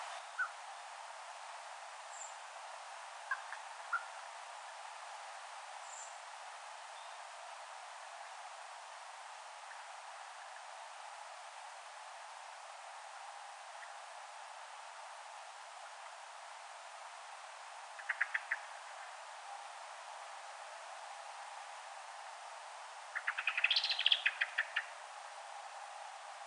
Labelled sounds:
Common Blackbird (Turdus merula)
- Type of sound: alarm call, call
- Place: Siebentischwald, Augsburg, Bavarian Swabia, Bavaria(negra I), Germany
- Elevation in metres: 500
- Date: 2016-01-19 11:00